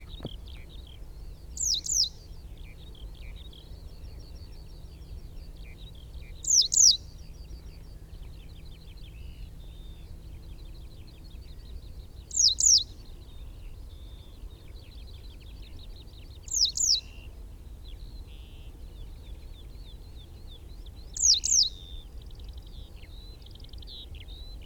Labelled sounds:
Western Yellow Wagtail (Motacilla flava)
- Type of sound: call
- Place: Ryedale District (near Helperthorpe), North Yorkshire, England, United Kingdom
- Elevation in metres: 90
- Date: 2016-06-06 07:28